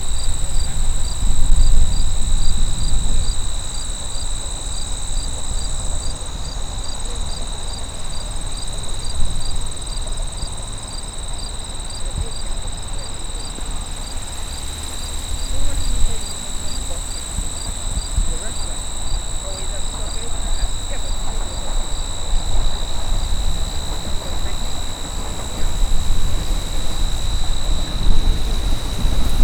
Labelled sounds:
Black-horned tree cricket (Oecanthus nigricornis)
- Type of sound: calling song